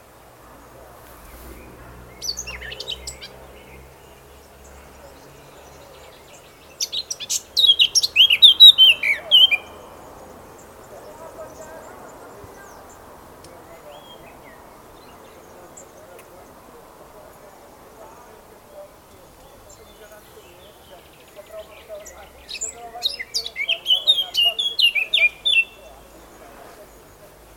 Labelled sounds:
Eurasian Blackcap (Sylvia atricapilla)
- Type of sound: song